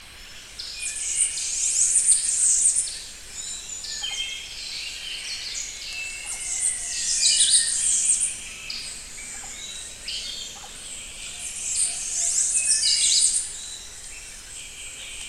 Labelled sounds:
Bananaquit (Coereba flaveola)
- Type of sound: song
- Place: Bonampak, Chiapas, Mexico
- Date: 2003-04-09 09:00
- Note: ID certainty 100%. (Archiv. tape 163 side A track 14 seq. B)